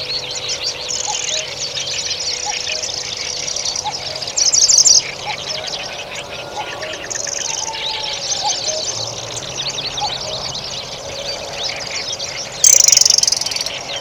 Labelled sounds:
Pallas's Grasshopper Warbler (Helopsaltes certhiola)